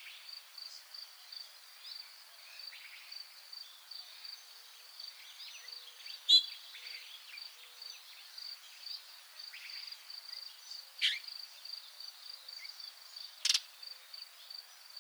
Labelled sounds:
Hooded Oriole (Icterus cucullatus)